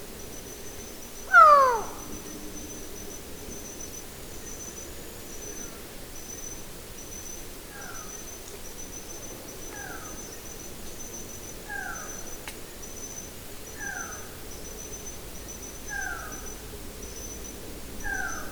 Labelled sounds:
Collared Forest Falcon (Micrastur semitorquatus)
- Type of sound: song